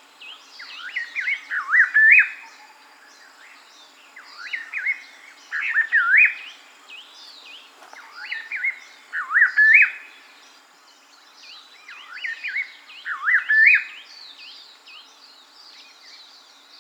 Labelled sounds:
Silver-eared Laughingthrush (Trochalopteron melanostigma)
- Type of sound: song